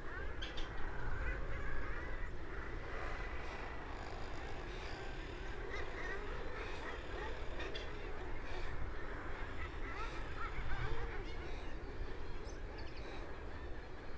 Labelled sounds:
Razorbill (Alca torda)
- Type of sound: call